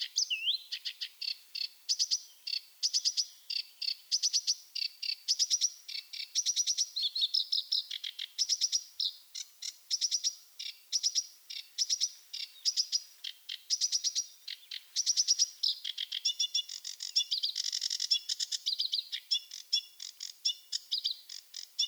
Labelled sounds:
Sedge Warbler (Acrocephalus schoenobaenus)
- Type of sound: song